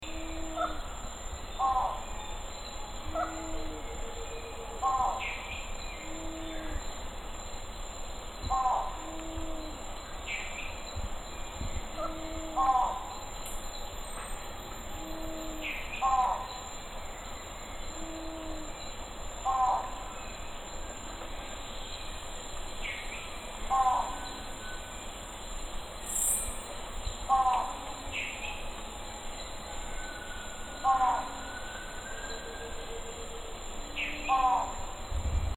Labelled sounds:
Broad-billed Motmot (Electron platyrhynchum)
- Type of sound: song
- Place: Floresta Estadual Rio Preto-Jacundá, Machadinho d'Oeste, Rondônia, Brazil
- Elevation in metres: 80
- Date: 2014-02-01 07:00